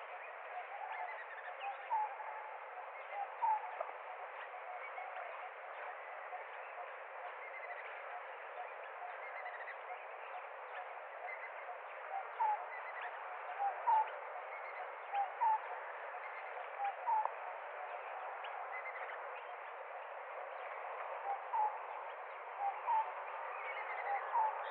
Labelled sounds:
Lineated Barbet (Psilopogon lineatus)